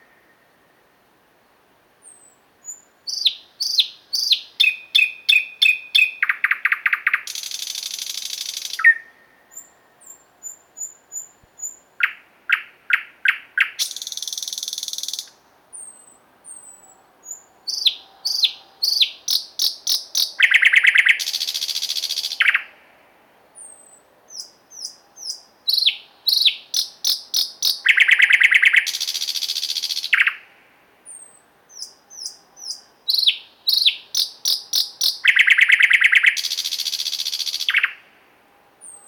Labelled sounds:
Thrush Nightingale (Luscinia luscinia)
- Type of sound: song